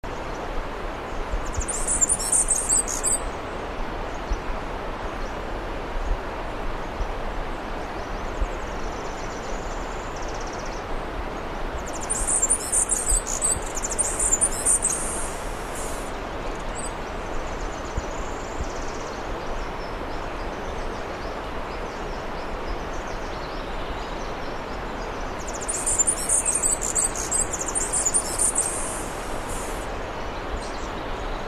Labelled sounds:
Slaty Finch (Haplospiza rustica)
- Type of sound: song
- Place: Rio Chido Trail, Cord. de Colan, Amazonas, Peru
- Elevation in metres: 2100
- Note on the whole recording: apparently two types of phrases, sometimes back-to-back sometimes single